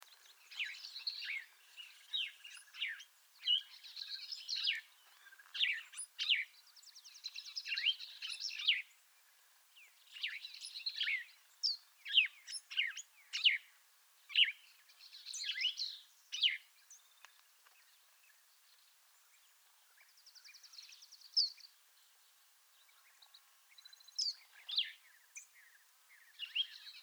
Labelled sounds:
Grey Vireo (Vireo vicinior)
- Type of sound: song
- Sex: male
- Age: adult
- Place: Round Valley, Chiricahua Mountains, Cochise Co., Arizona, United States
- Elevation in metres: 1300
- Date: 2020-04-15 07:52
- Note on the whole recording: migrant singing intermittently from interior perches low (1-2 m mostly) insides leafless desert shrubs (Ceanothus, little-leaf sumac, leafless Hackberries) and the occasional short juniper; intervals shortened at 1:07, 1:52, 2:47, 5:35, 6:26, 7:47, and 14:42; I had to follow it, re-find it, wait for it to sing, and try to dodge loud other species; these recordings over a 40-minute period; loudest after 4:23 and 15:48; quality variable, good at times